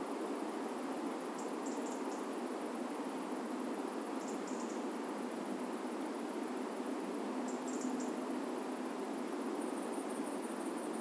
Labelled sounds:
European Robin (Erithacus rubecula)
- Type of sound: call